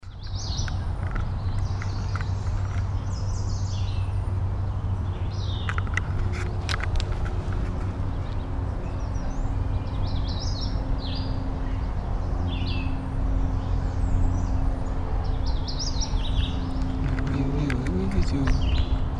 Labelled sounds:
Magnolia Warbler (Setophaga magnolia)
- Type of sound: song
- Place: Ile Sainte-Hélène, Canada
- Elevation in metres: 10
- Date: 2015-05-17 10:00